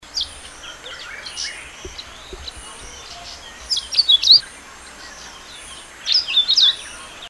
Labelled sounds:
Yellow-fronted Canary (Crithagra mozambica)
- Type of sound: song
- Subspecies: punctigula
- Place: Mankon Sacred Forest, Mankon, Cameroon
- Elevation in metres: 1100
- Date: 2012-04-04
- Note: not 100% on this one as the bird was not seen and got a snippet of call/song, IDed by James Bradley